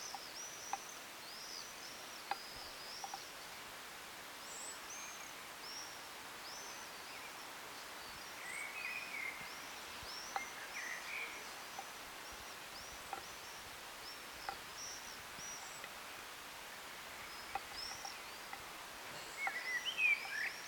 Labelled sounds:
Common Swift (Apus apus)